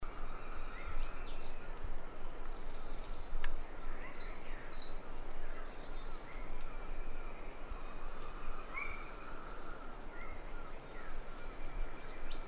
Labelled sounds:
White-gorgeted Flycatcher (Anthipes monileger)
- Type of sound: song
- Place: Eaglenest Wildlife Sanctuary, Arunachal Pradesh, India
- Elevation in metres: 1300
- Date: 2011-04-19 07:30